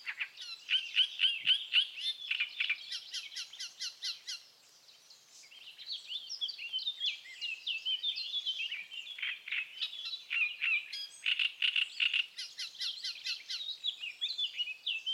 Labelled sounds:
Great Reed Warbler (Acrocephalus arundinaceus)
- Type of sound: song